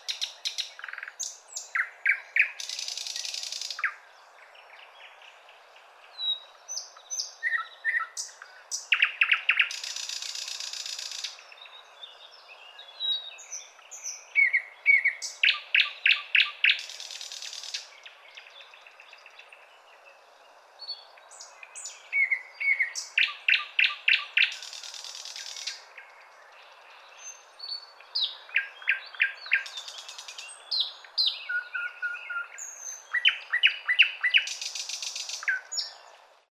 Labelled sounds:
Thrush Nightingale (Luscinia luscinia)
- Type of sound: song